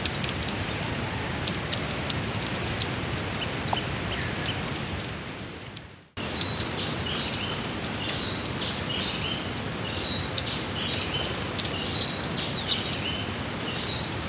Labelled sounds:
Capped Conebill (Conirostrum albifrons)